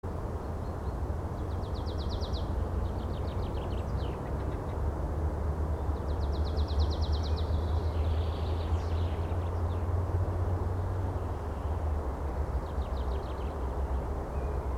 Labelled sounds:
Marsh Tit (Poecile palustris)
- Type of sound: song
- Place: Cheboksary, Gorod Cheboksary, Chuvashia, Russian Federation
- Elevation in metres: 180
- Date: 2020-04-14 17:00